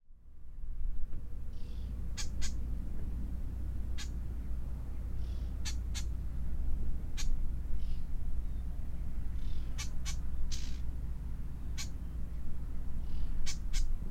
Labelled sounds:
Eurasian Reed Warbler (Acrocephalus scirpaceus)
- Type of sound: call
- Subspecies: avicenniae
- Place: Jazan-shoreline south of Heritage Village, Saudi Arabia
- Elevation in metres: 0
- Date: 2022-08-20 09:30
- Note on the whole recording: Several birds in mangrove clump; seen poorly but calling readily. Very faint singing Black-crowned Sparrow-Lark in background; also very distant Saunders's Terns at very end. Same bird(s) as featured in XC744843